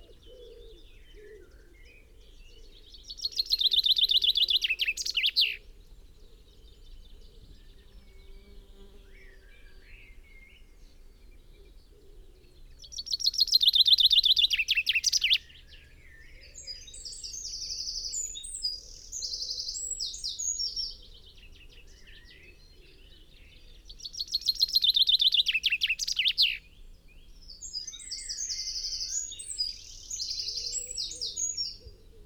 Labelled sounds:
Common Chaffinch (Fringilla coelebs)
- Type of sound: song